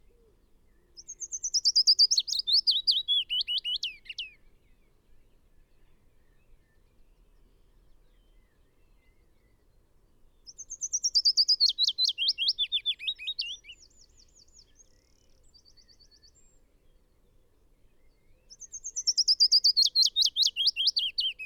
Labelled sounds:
Willow Warbler (Phylloscopus trochilus)
- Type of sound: song